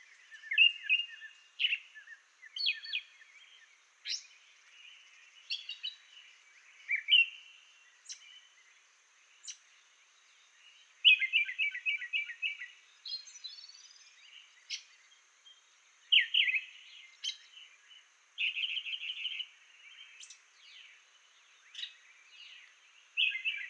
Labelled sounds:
Black Thrush (Turdus infuscatus)
- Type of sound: song